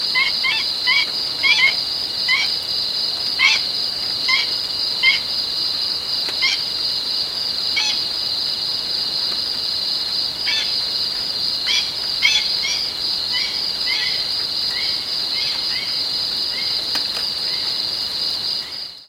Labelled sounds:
Black-winged Stilt (Himantopus himantopus)
- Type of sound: flight call
- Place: Rietvlei nr 2, Montagu, Western Cape, South Africa
- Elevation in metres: 440
- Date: 2017-11-01 19:46
- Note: Birds flying overhead in deep dusk - too dark to see what they were. I think they flew from a dam, but can't be sure